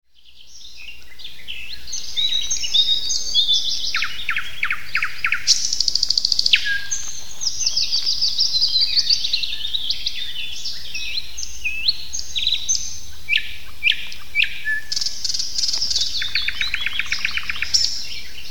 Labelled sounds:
Thrush Nightingale (Luscinia luscinia)
- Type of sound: song
- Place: Siikalahti, Parikkala, South Karelia, Finland
- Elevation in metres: 70
- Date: 2014-06-05 06:28